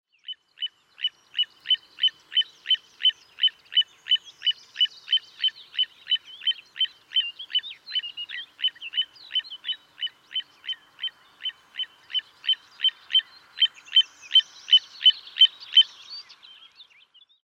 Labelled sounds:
Little Ringed Plover (Charadrius dubius)
- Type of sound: song
- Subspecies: curonicus
- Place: Rødbyhavn, Denmark
- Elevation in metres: 0
- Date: 2009-05-02 07:33